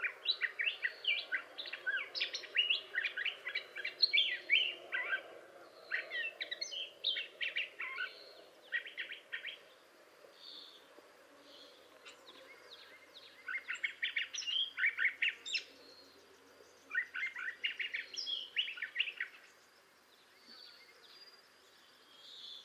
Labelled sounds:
Curve-billed Thrasher (Toxostoma curvirostre)
- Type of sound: song